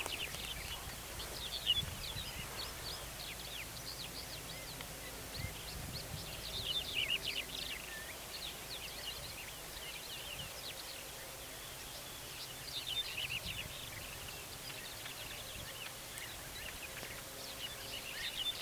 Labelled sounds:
Red-headed Bunting (Emberiza bruniceps)
- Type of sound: song